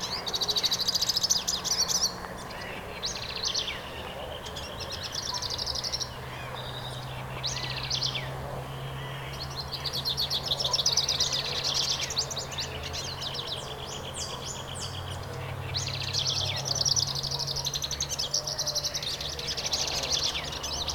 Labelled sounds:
Hooded Siskin (Spinus magellanicus)
- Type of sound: song